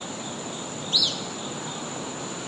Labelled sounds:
Acadian Flycatcher (Empidonax virescens)
- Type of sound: call
- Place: Tallahassee, Leon, Florida, United States
- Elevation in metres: 12
- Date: 2014-09-20 13:00